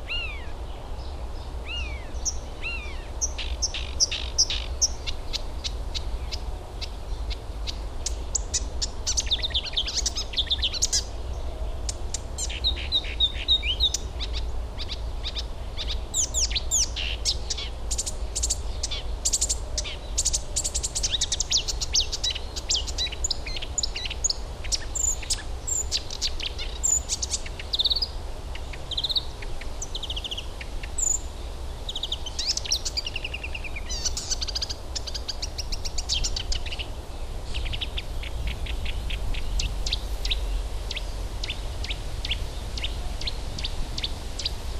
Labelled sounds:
Marsh Warbler (Acrocephalus palustris)
- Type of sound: song